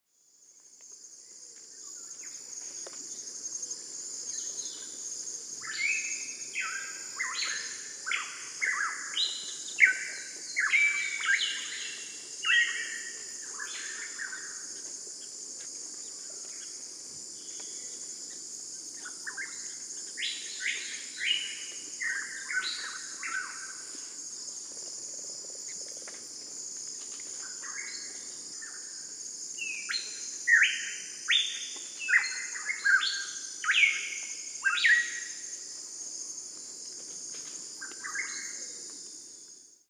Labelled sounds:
Raja Ampat Pitohui (Pitohui cerviniventris)
- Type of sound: song
- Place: Waigeo, Raja Ampat Islands, West Papua, Indonesia
- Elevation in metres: 750
- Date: 2014-12-27 08:41